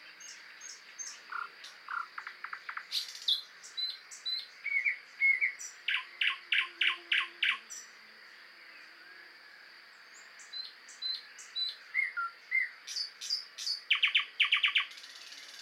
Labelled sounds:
Thrush Nightingale (Luscinia luscinia)
- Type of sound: song